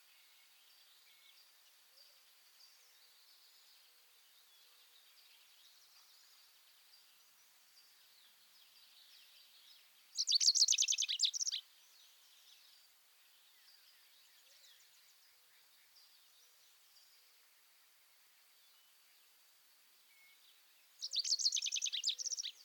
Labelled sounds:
Rufous-crowned Sparrow (Aimophila ruficeps)
- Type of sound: song